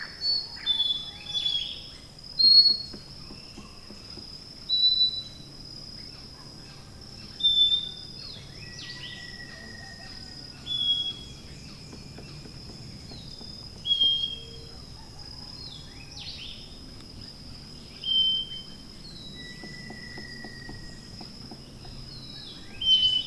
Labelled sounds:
Southern Nightingale-Wren (Microcerculus marginatus)
- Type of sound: song